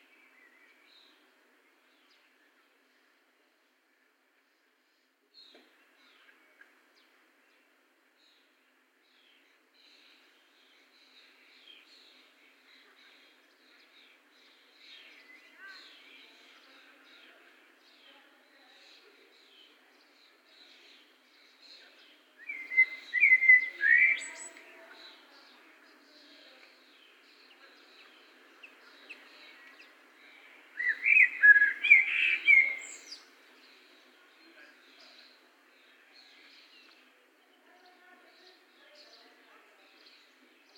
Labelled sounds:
Common Blackbird (Turdus merula)